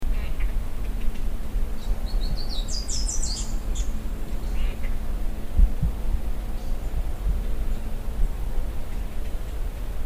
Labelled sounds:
Golden-crowned Warbler (Basileuterus culicivorus)
- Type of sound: call, song
- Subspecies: hypoleucus
- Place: Sarapuí, São Paulo, Brazil
- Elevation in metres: 700
- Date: 2011-07-06 07:00
- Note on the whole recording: FNJV 30155